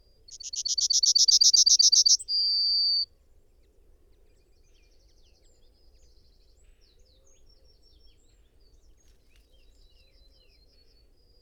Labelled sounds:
Yellowhammer (Emberiza citrinella)
- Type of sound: song
- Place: Ryedale District (near West Lutton), North Yorkshire, England, United Kingdom
- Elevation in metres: 100
- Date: 2017-07-11 06:45